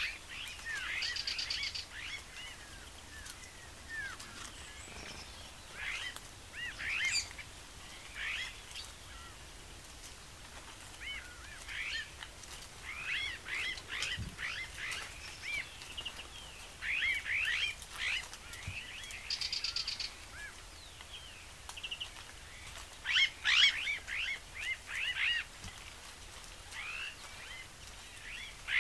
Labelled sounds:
Iberian Magpie (Cyanopica cooki)
- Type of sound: call